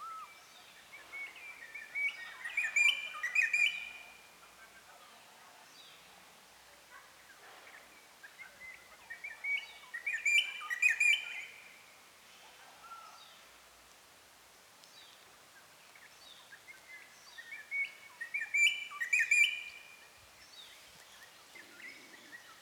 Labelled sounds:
White-browed Robin-Chat (Cossypha heuglini)
- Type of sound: song